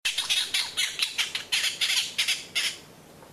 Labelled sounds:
Seychelles Bulbul (Hypsipetes crassirostris)
- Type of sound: Calls in flock
- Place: Morne Seychelles National Park, Mahe, Seychelles
- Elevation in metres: 700
- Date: 2012-04-20
- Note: Adults in flock